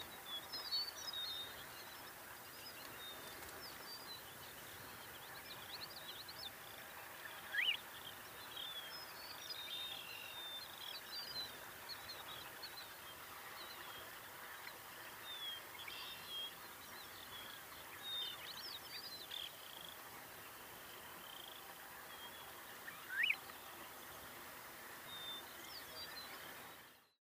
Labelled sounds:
Snowy Plover (Charadrius nivosus)
- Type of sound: call